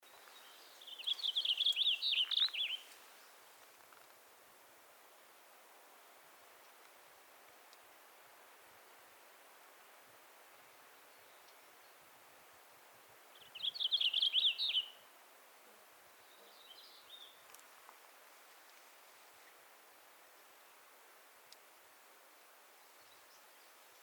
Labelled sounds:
Cassin's Finch (Haemorhous cassinii)
- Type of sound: song
- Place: Observatorio area, Sierra San Pedro Martir, Baja California, Mexico
- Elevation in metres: 2500
- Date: 2001-06-15
- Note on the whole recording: female-plumaged bird, presumably a one-year-old male